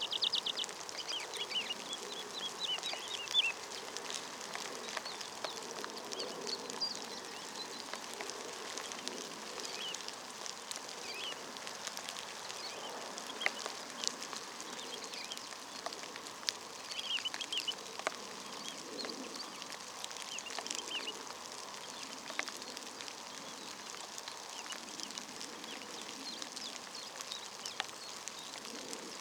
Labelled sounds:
Woodlark (Lullula arborea)
- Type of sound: alarm call